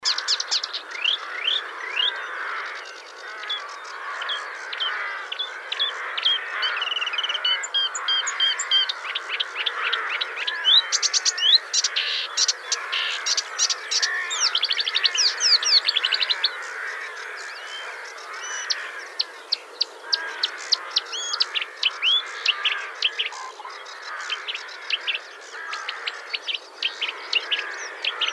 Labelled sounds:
Marsh Warbler (Acrocephalus palustris)
- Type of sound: song
- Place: Kelling Water Meadows, Norfolk, England, United Kingdom
- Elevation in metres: 0
- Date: 2021-06-13 04:32